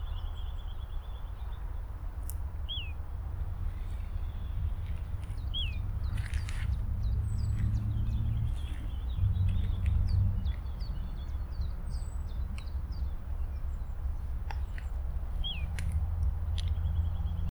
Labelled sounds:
Little Ringed Plover (Charadrius dubius)